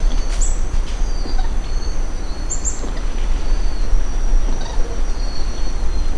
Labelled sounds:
Yellow-bellied Sunbird-Asity (Neodrepanis hypoxantha)
- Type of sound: call
- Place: Antsirabe, Sambava, Antsiranana Province, Madagascar
- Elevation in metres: 1200
- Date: 2020-10-20 13:10
- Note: Glimpsed the bird but didn't have a good view. Vocalizations sound consistent with Yellow-bellied, and different from the dozens of Common Sunbird-Asities that I heard in Marojejy. Habitat and elevation ideal for Yellow-bellied. But despite all that there is still some possibility this was actually a Common